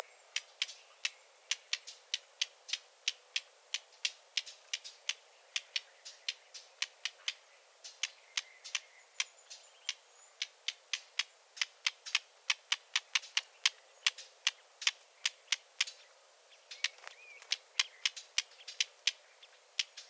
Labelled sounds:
Sykes's Warbler (Iduna rama)
- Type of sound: call
- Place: Nakhatrana Nana, Kutch, Gujarat, India
- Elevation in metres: 170
- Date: 2019-01-06 08:00